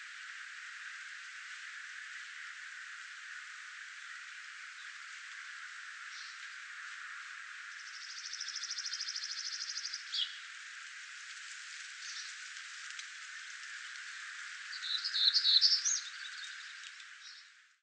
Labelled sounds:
Black-throated Grey Warbler (Setophaga nigrescens)
- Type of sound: song